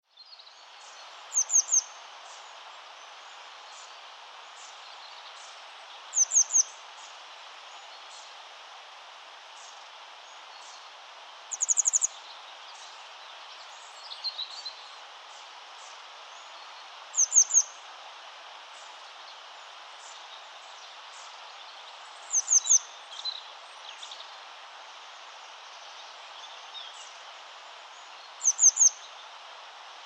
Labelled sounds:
Grey Wagtail (Motacilla cinerea)
- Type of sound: call, song
- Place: Sisalde, Ames, A Coruña, Galicia, Spain
- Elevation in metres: 30
- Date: 2022-02-25 13:30
- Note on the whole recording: HPF 1100 Hz